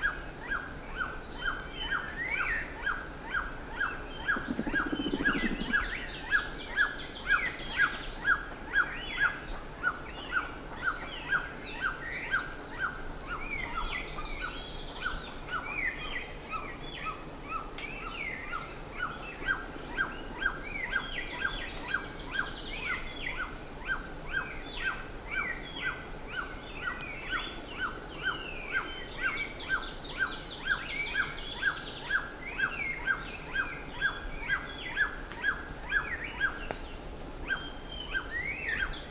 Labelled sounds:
Andean Guan (Penelope montagnii)
- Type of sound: call